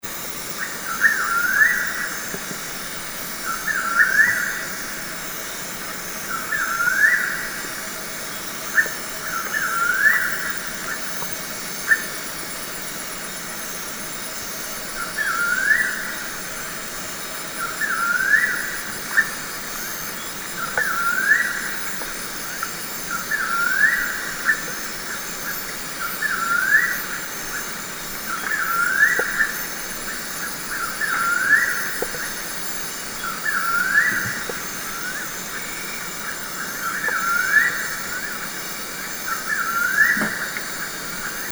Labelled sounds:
Silky-tailed Nightjar (Antrostomus sericocaudatus)
- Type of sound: canto
- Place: Aloj. ICMBio - Águas Claras, Parauapebas-PA, Pará, Brazil
- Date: 2017-04-06 19:50
- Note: time: noite